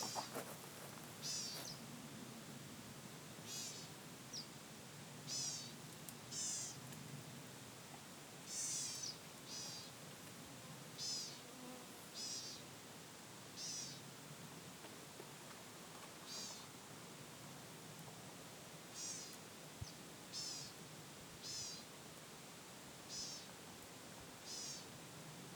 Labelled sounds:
Black-capped Gnatcatcher (Polioptila nigriceps)
- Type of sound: call